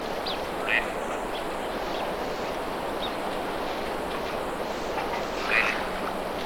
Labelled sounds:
Gadwall (Mareca strepera)
- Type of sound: call
- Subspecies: strepera
- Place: Sequoyah NWR, OK, United States
- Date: 1999-04-01 07:00
- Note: ID certainty 95%. (Archiv. tape 74 side A track 1 seq. A)